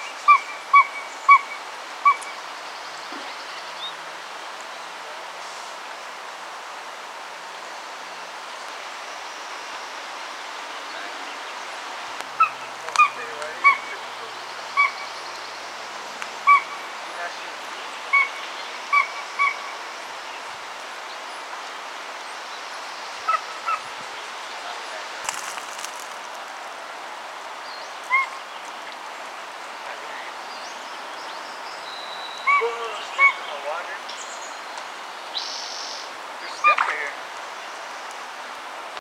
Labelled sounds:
Pied-billed Grebe (Podilymbus podiceps)
- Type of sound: call